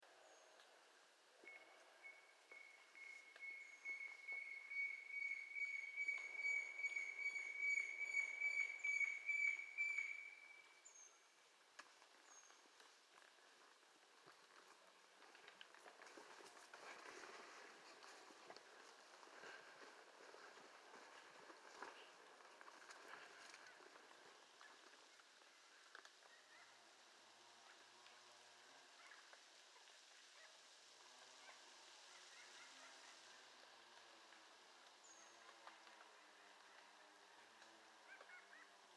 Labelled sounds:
Eared Quetzal (Euptilotis neoxenus)
- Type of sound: song
- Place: Cerro Cinco Millas, near Madera, Chihuahua, Mexico
- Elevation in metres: 2400
- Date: 2021-08-10 17:44